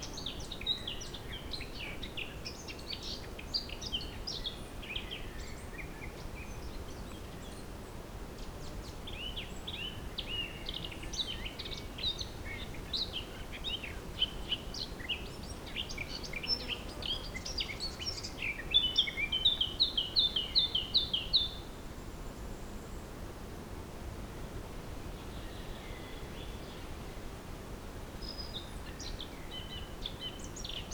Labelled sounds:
Eurasian Blackcap (Sylvia atricapilla)
- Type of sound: song